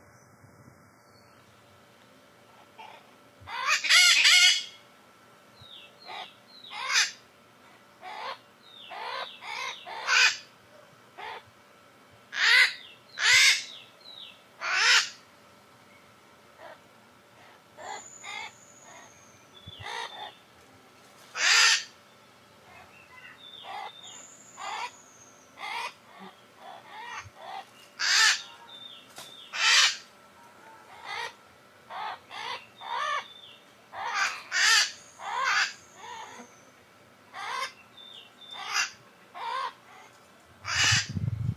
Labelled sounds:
Red-shouldered Macaw (Diopsittaca nobilis)
- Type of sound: call